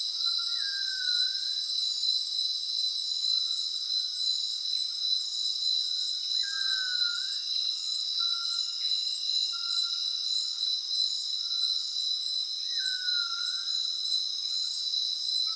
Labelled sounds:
Blyth's Frogmouth (Batrachostomus affinis)
- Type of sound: call
- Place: Panti Bird Sanctuary, Johor, Malaysia
- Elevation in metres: 10
- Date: 2023-09-03 06:00
- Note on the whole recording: Whistling call of Blyth's Frogmouth